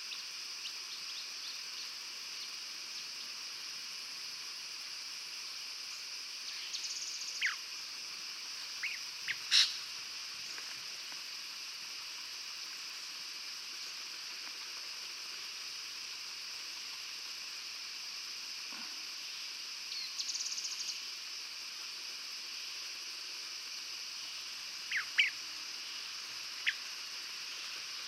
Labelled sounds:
Large Woodshrike (Tephrodornis virgatus)